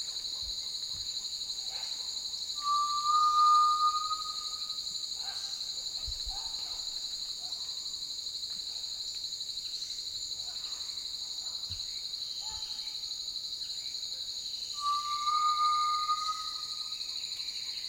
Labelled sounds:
Cinereous Tinamou (Crypturellus cinereus)
- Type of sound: song